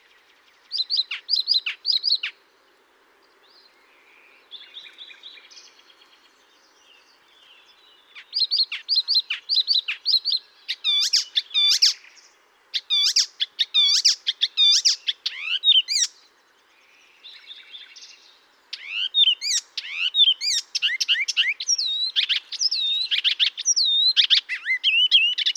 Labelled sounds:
Icterine Warbler (Hippolais icterina)
- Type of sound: song